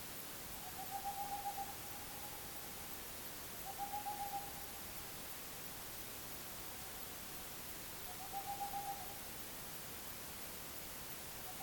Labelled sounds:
Boreal Owl (Aegolius funereus)